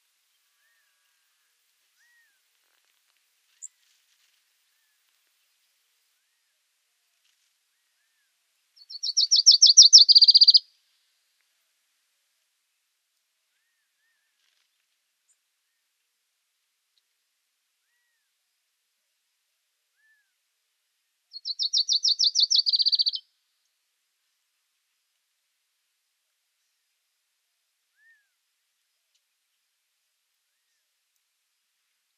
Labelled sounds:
Lucy's Warbler (Leiothlypis luciae)
- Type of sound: song